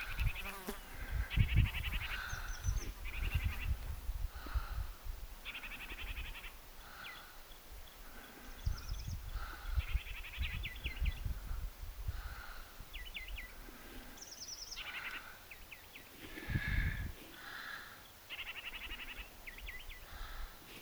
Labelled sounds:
Ashy Tit (Melaniparus cinerascens)
- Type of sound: call